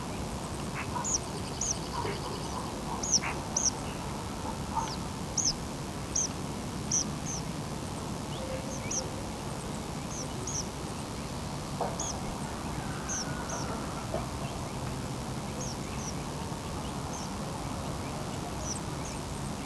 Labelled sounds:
Tree Pipit (Anthus trivialis)
- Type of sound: flight call
- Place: Arrondissement de Tulle (near Lagarde-Marc-la-Tour), Corrèze, Nouvelle-Aquitaine, France
- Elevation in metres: 500
- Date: 2021-09-12 07:30